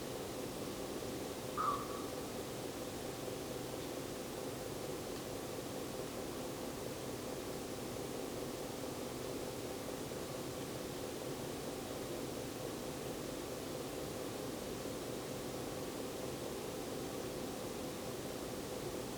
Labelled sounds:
Eurasian Bittern (Botaurus stellaris)
- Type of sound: call, flight call, nocturnal flight call
- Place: Great Britain (near Scopwick), Lincolnshire, England, United Kingdom
- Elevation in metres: 20
- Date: 2022-08-23 01:38
- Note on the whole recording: Recorder runs all night in garden in rural Lincolnshire - no modification to recording. ID confirmed through whatsapp nocmig group. Clearest call is at the 41s point